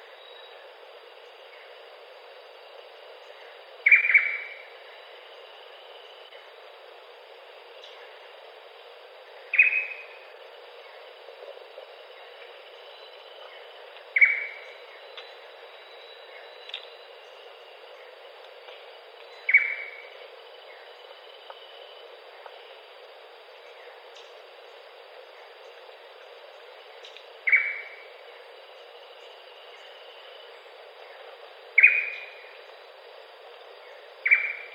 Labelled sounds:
Black-faced Antthrush (Formicarius analis)
- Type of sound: alarm call